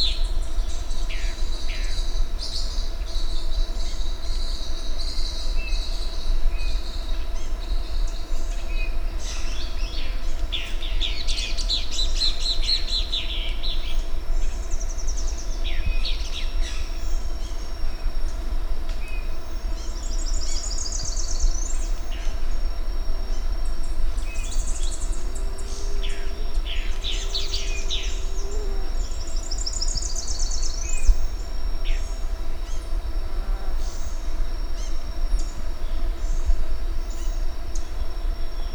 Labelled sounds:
Three-striped Flycatcher (Conopias trivirgatus)
- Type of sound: song